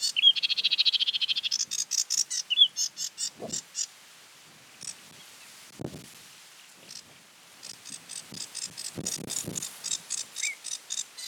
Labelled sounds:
Sedge Warbler (Acrocephalus schoenobaenus)
- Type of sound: song